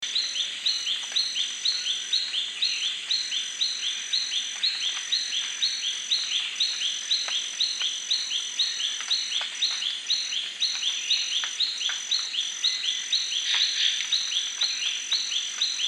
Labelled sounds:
Little Spiderhunter (Arachnothera longirostra)
- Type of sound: song
- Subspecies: cinireicollis
- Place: Johor, Panti Forest Reserve, Bunker Trail, c.1km, Malaysia
- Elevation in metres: 30
- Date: 2013-03-23 05:15